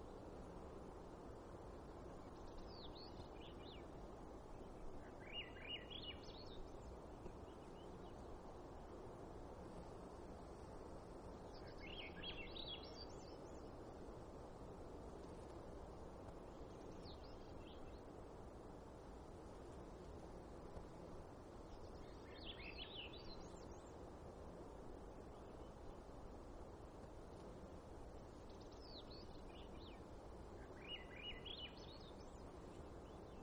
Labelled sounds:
Swainson's Thrush (Catharus ustulatus)
- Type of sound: song